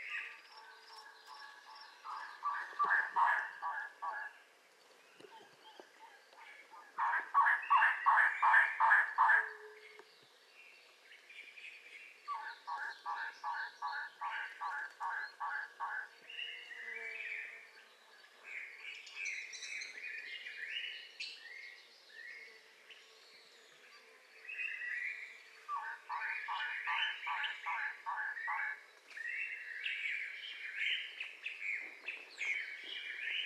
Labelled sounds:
Elegant Trogon (Trogon elegans)
- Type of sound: song